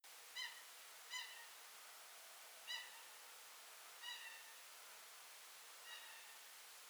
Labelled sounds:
Eurasian Coot (Fulica atra)
- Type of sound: call, flight call, nocturnal flight call
- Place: Beaucamps-Ligny, Nord, Hauts-de-France, France
- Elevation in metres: 40
- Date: 2020-04-05 00:54